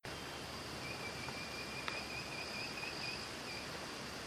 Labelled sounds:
Dwarf Tyrant-Manakin (Tyranneutes stolzmanni)
- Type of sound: call
- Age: adult
- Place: FLONA de Carajás, Brazil
- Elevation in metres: 700
- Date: 2023-09-09 10:46
- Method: in the hand